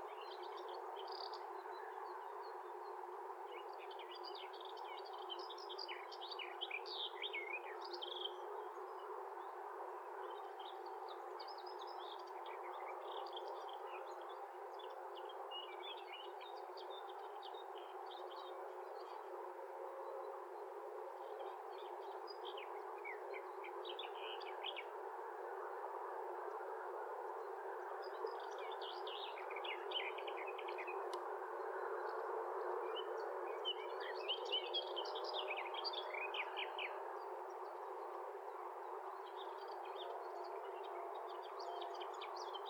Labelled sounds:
Garden Warbler (Sylvia borin)
- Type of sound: subsong